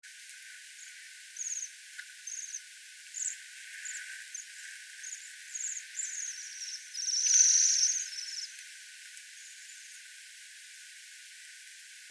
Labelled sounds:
Bohemian Waxwing (Bombycilla garrulus)
- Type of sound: call, flight call
- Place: Cheboksary, gorod Cheboksary, Chuvashia Republic, Russian Federation
- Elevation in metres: 150
- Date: 2014-11-04 11:00